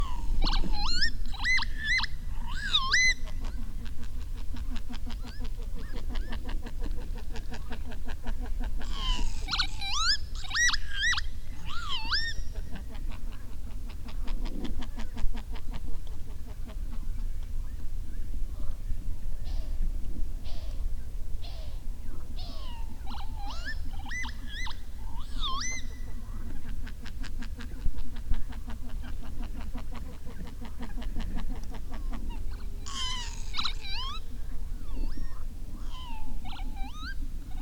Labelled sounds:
Northern Lapwing (Vanellus vanellus)
- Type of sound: song
- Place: Le Plessis-Lastelle, Manche, Normandie, France
- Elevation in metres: 0
- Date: 2018-04-26 21:57
- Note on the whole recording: Tascam DR05 and Wildtronics parabole. Songs and wings